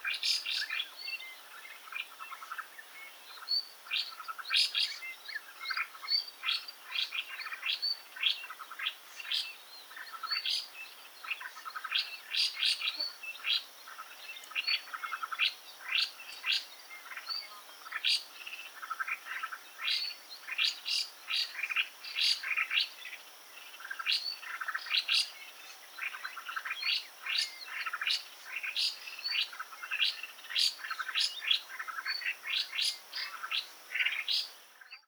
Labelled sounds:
White-browed Laughingthrush (Pterorhinus sannio)
- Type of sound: call